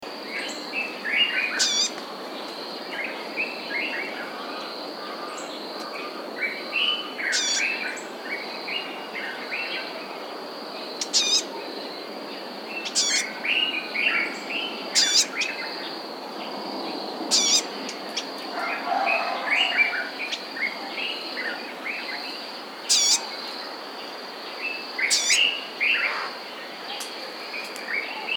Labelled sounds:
Collared Sunbird (Hedydipna collaris)
- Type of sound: call
- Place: Lilongwe, Central Region, Area 3, Malawi
- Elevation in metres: 1100
- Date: 2015-11-25 05:02